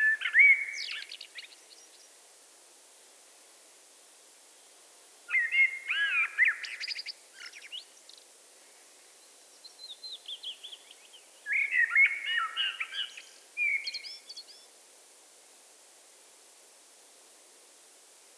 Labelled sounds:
Common Blackbird (Turdus merula)
- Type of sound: song